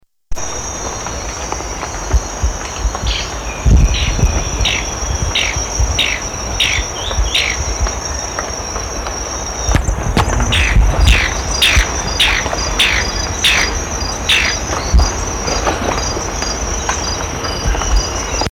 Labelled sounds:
Golden-winged Tody-Flycatcher (Poecilotriccus calopterus)
- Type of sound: Song
- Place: Nuevo Salem, Amazonas, Peru
- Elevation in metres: 500
- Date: 2004-12-08 06:25